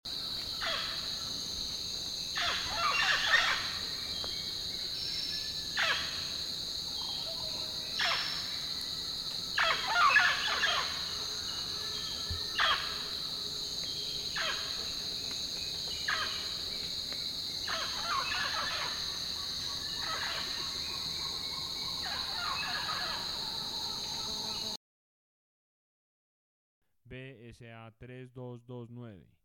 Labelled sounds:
Southern Mealy Amazon (Amazona farinosa)